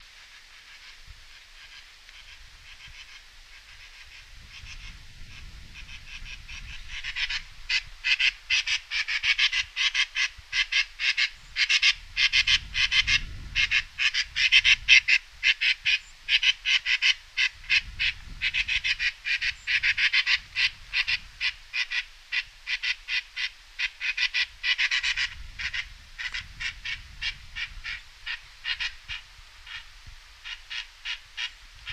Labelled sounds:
Cactus Wren (Campylorhynchus brunneicapillus)